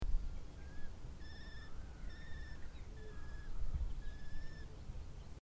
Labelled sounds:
Common Kestrel (Falco tinnunculus)
- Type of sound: call
- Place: Forest Heath District (near Lakenheath), Suffolk, England, United Kingdom
- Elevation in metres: 0
- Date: 2020-03-20 07:30